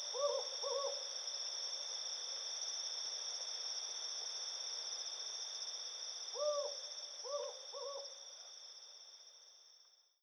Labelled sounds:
Desert Owl (Strix hadorami)
- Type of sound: song